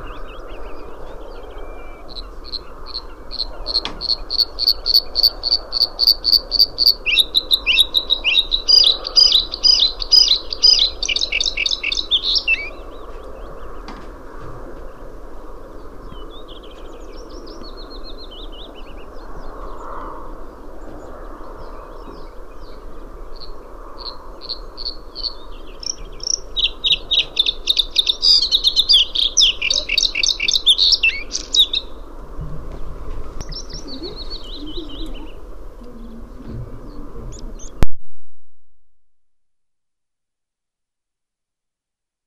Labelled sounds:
Bluethroat (Luscinia svecica)
- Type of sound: song